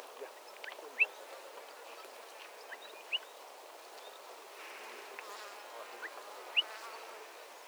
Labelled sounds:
Thick-billed Lark (Ramphocoris clotbey)
- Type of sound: call
- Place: Boumalne Dades, Ouarzazate Province, Drâa-Tafilalet, Morocco
- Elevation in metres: 1500
- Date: 2024-03-13 12:00